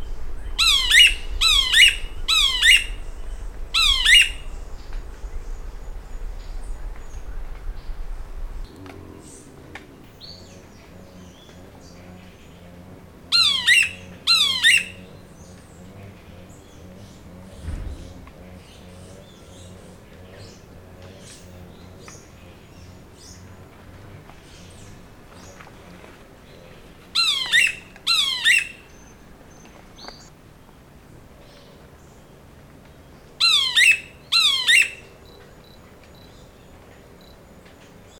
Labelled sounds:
Stripe-cheeked Woodpecker (Piculus callopterus)
- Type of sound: call